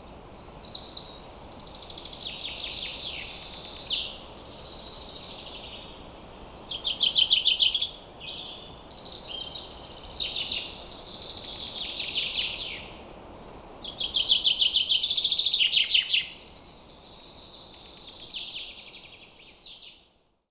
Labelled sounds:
Common Chaffinch (Fringilla coelebs)
- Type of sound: song